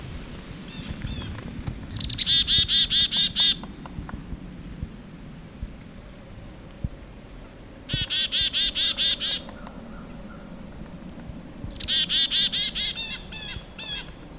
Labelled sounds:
Black-capped Chickadee (Poecile atricapillus)
- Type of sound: call
- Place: Sherburne National Wildlife Refuge, United States
- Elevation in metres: 300
- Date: 2020-01-19 13:55
- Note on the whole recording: Light snowfall, calm, overcast, ~13 degrees Farenheit. After pishing; no playback used other than pishing